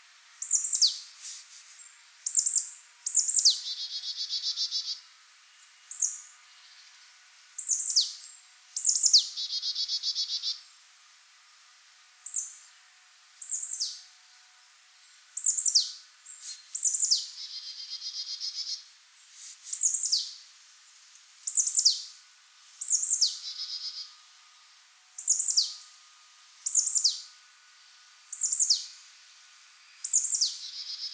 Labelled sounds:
Marsh Tit (Poecile palustris)